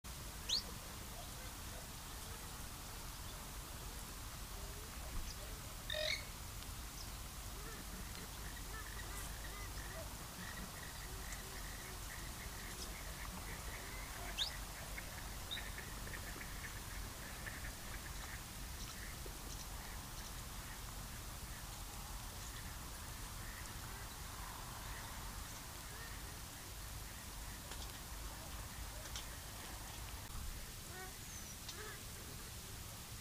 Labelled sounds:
Common Chiffchaff (Phylloscopus collybita)
- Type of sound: call, subsong
- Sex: male
- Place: brazo del este, sevilla, andalucía, Spain
- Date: 2016-01-08
- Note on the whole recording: Grabación obtenida por audiotrampeo en un gran campo de eneas. Este paraje consiste en una serie de campos de arroz, zonas valdías, almajares, canales de irrigación con su vegetación riparia y algunas pequeñas charcas. Últimamente el eneal y carrizal están siendo sustituídos por tarays debido a la recurrente desecación del lugar y al sobrepastoreo